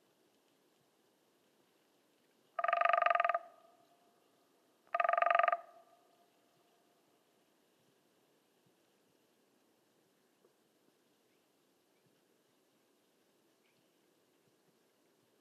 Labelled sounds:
Arizona Woodpecker (Leuconotopicus arizonae)
- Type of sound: drumming